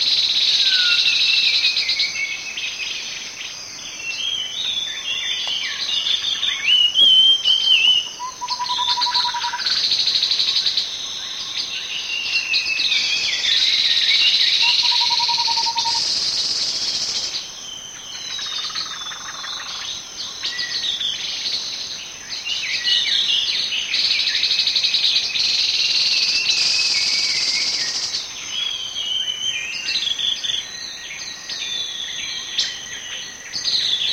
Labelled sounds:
Grey-headed Babbler (Stachyris poliocephala)
- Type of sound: call